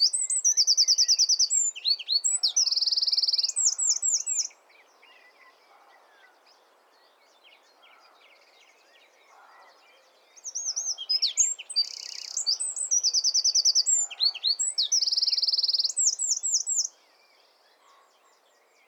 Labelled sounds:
Eurasian Wren (Troglodytes troglodytes)
- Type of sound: song